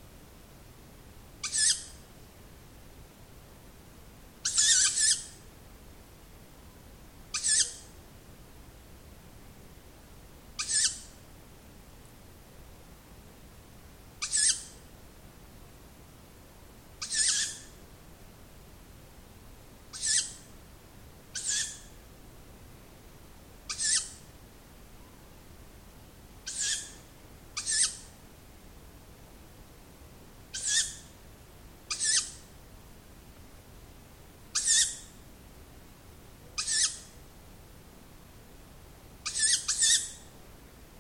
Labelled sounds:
Tawny Owl (Strix aluco)
- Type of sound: begging call